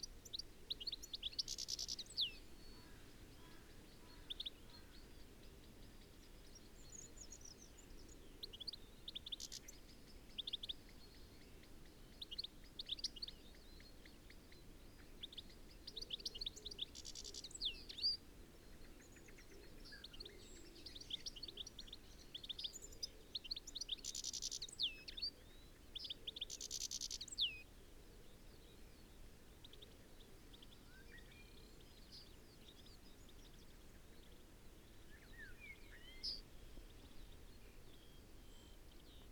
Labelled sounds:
European Goldfinch (Carduelis carduelis)